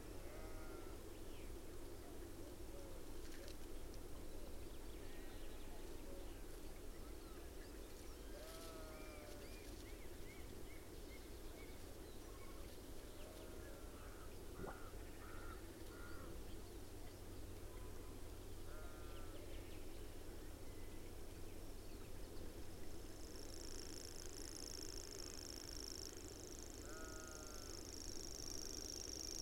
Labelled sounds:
Common Grasshopper Warbler (Locustella naevia)
- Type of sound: song